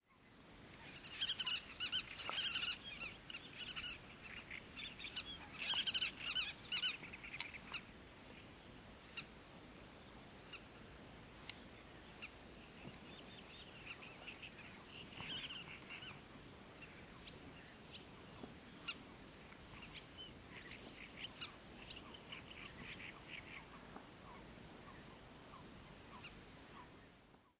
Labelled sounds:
Collared Pratincole (Glareola pratincola)
- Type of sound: flight call
- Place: Doni Štoj, Opština Ulcinj, Montenegro
- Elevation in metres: 0
- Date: 2017-04-28 10:00